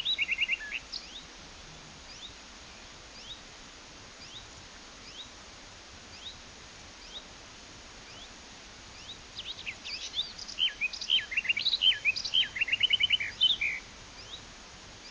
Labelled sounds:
Garden Warbler (Sylvia borin)
- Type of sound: song